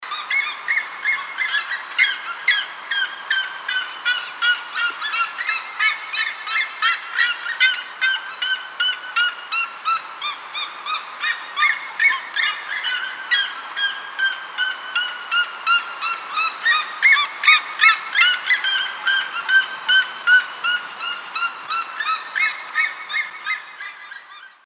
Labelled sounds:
Red-legged Seriema (Cariama cristata)
- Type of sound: duet, song
- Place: Jeremoabo, Brazil
- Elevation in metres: 300
- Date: 2001-11-18 07:40
- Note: Fazenda Toureiro. Valley of Rio Vaza Barris, between Canudos and Jeremoabo. Pasture in cerrado. Three birds present